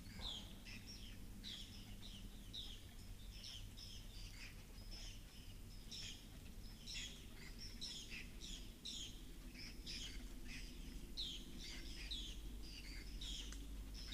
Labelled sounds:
Whiskered Tern (Chlidonias hybrida)